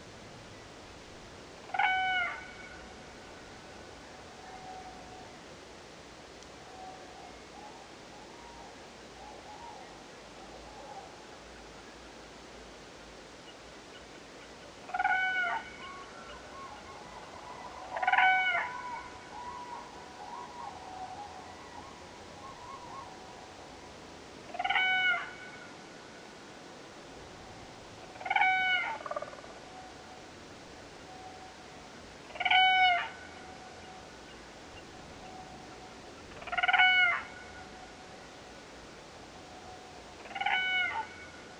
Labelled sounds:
Common Crane (Grus grus)